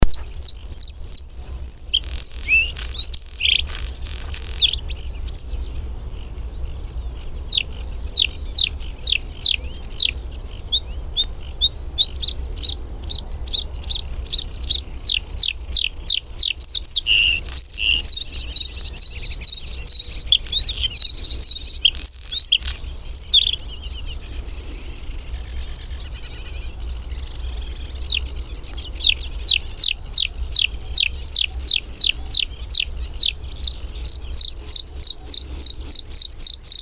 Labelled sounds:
Bluethroat (Luscinia svecica)
- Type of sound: song
- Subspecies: cyanecula
- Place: Moravský Svätý Ján, Slovakia
- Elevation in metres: 146
- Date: 2012-04-23 7:20
- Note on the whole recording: secret location, very rare breeding species